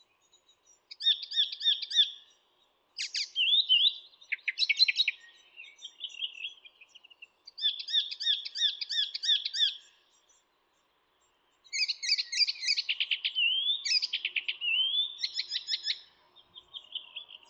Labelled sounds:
Icterine Warbler (Hippolais icterina)
- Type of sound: song